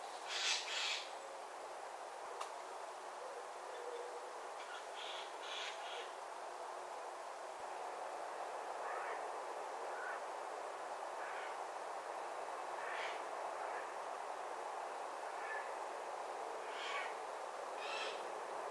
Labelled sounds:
Eurasian Jay (Garrulus glandarius)
- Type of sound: call
- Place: HORLEY, Surrey, England, United Kingdom
- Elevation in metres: 60
- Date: 2013-08-04 06:30
- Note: Zoom H4n, internal mic. MONO